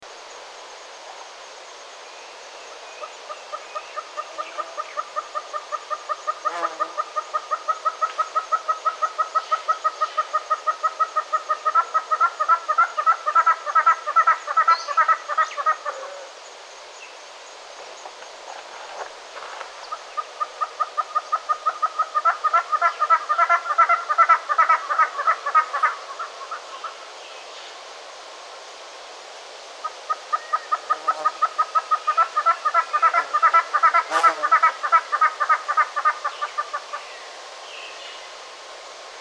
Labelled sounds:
Southern Red-billed Hornbill (Tockus rufirostris)
- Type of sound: song
- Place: Liwonde NP southern area, Machinga, Southern Region, Malawi
- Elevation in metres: 480
- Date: 2015-12-06 08:15